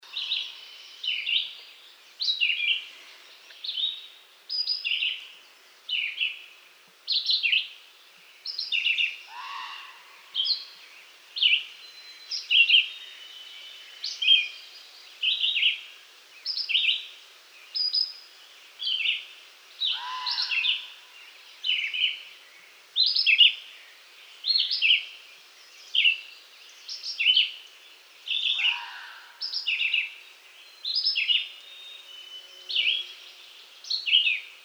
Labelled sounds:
Red-eyed Vireo (Vireo olivaceus)
- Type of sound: song
- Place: near Del Rio, near Chetwynd, British Columbia, Canada
- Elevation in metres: 700
- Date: 2014-06-18 20:17
- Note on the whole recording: Individual No 1, 1st recording of it